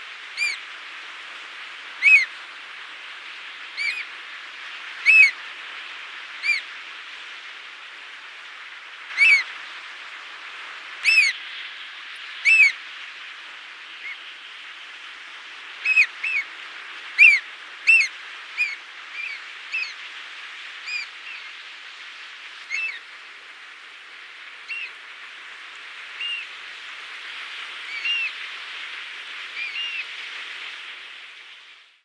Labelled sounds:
Sooty Oystercatcher (Haematopus fuliginosus)
- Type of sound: call
- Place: Kurnell, New South Wales, Australia
- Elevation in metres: 0
- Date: 2017-04-29 12:00
- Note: Group of birds calling prior to flying off. Surf in background